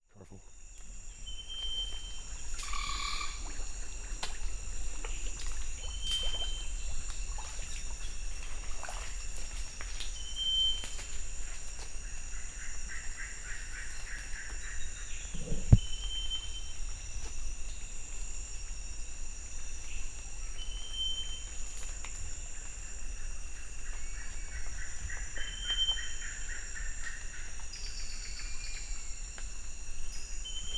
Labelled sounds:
Rufous-sided Broadbill (Smithornis rufolateralis)
- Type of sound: song
- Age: adult
- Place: Kakum-HQ trail, Ghana
- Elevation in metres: 180
- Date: 2023-08-06 07:30
- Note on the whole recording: Three 'growls' from displaying bird, first at 0:03, on branch in forest interior, not far from main track. Location as mapped is approximate